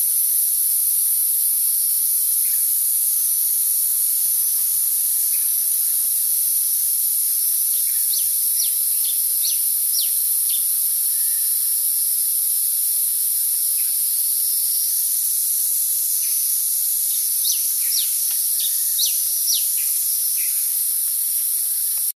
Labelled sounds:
Red Pileated Finch (Coryphospingus cucullatus)
- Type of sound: song